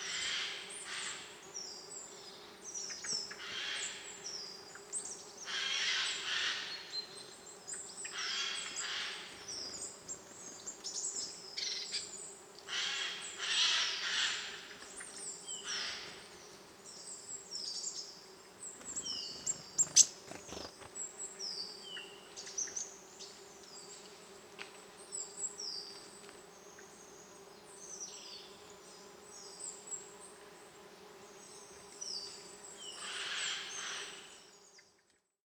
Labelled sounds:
Eurasian Jay (Garrulus glandarius)
- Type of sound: call